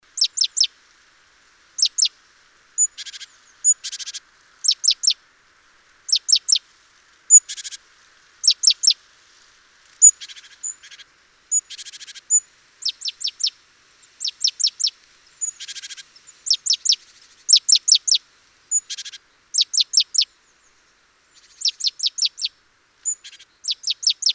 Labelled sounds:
Great Tit (Parus major)
- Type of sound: alarm call
- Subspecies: major
- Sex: female, male
- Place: Jabłonna (near Gmina Jabłonna), Legionowo County, Masovian Voivodeship, Poland
- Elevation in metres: 80
- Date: 2013-03-02 15:30
- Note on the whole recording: mimicry to nuthatch, hostile song on human, female in the background